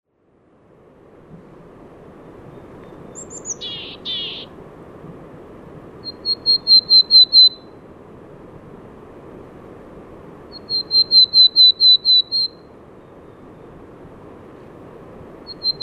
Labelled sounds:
Willow Tit (Poecile montanus)
- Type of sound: call, song
- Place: Peio, Provincia di Trento, Trentino-Alto Adige, Italy
- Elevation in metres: 1800
- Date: 2018-05-01 17:43